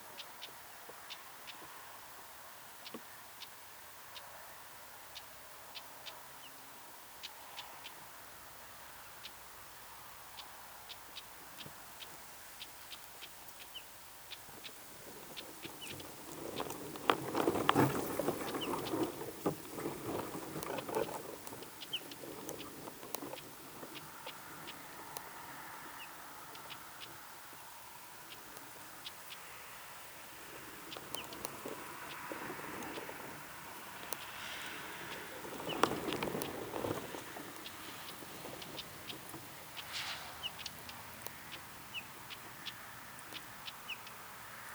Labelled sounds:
Booted Warbler (Iduna caligata)